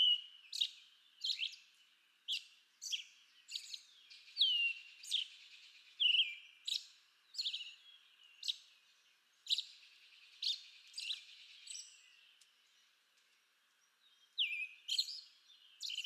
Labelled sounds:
American Robin (Turdus migratorius)
- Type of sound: song